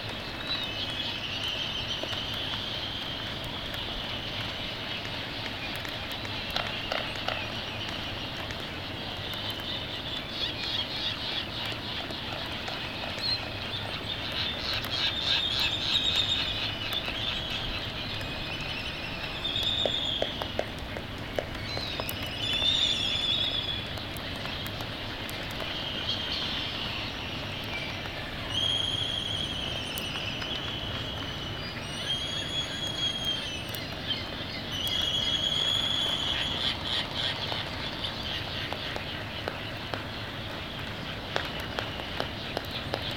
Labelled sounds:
Laysan Albatross (Phoebastria immutabilis)